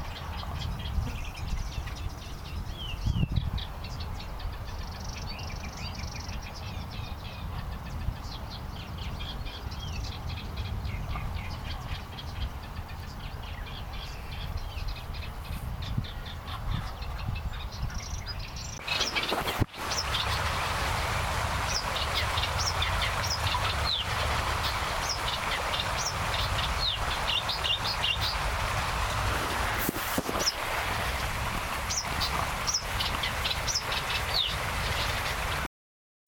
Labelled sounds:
African Reed Warbler (Acrocephalus baeticatus)
- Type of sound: call